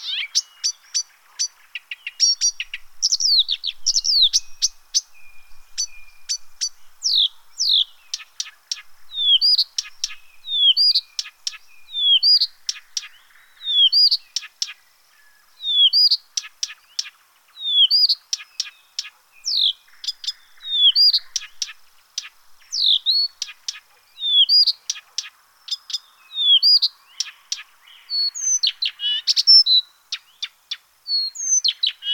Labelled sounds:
Blyth's Reed Warbler (Acrocephalus dumetorum)